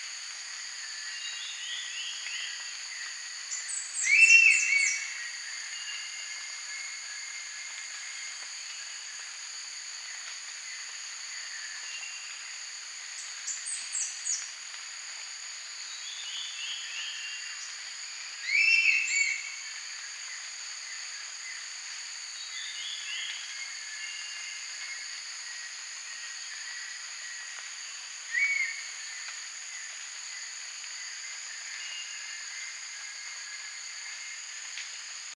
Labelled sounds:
Crested Serpent Eagle (Spilornis cheela)
- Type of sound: call